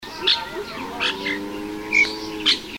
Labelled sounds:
Chestnut-tailed Starling (Sturnia malabarica)
- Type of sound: call
- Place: jim corbett national park, India
- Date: 2012-05-14